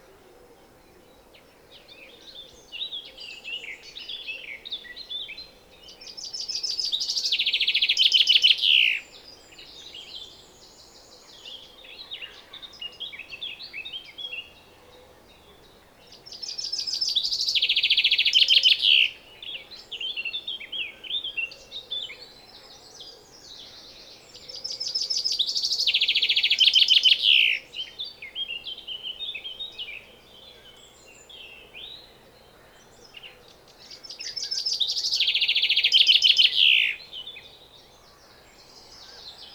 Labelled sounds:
Common Chaffinch (Fringilla coelebs)
- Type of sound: song